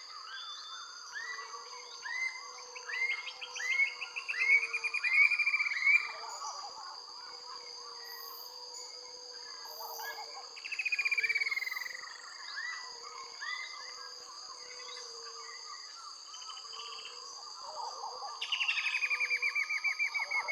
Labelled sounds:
Straight-billed Woodcreeper (Dendroplex picus)
- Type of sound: song